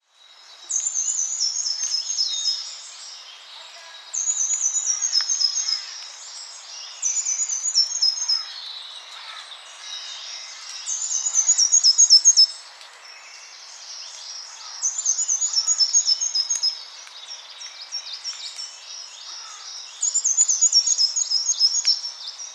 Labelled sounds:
Great Tit (Parus major)
- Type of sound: song
- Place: Pedralba, Portor, A Baña, A Coruña, Galicia, Spain
- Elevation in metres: 260
- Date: 2022-03-02 12:00